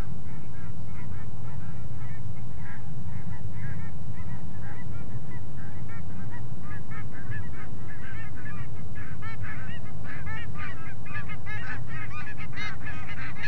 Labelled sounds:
Barnacle Goose (Branta leucopsis)
- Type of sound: nocturnal flight call